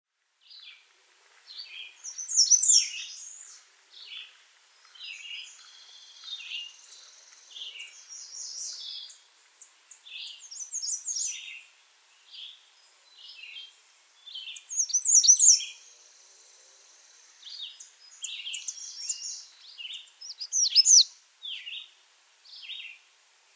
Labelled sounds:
American Redstart (Setophaga ruticilla)
- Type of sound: song
- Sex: male
- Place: Dundee, Le Haut-Saint-Laurent, Québec, Canada
- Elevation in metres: 60
- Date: 2015-07-04 19:23
- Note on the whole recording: Habitat: mature deciduous forest, shrubland, young deciduous forest